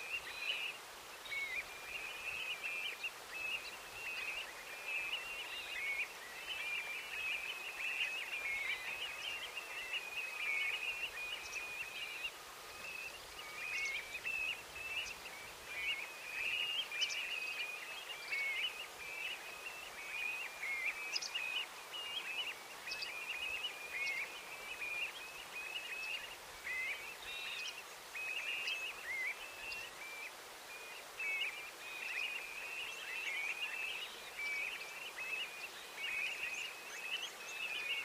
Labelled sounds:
Common Ringed Plover (Charadrius hiaticula)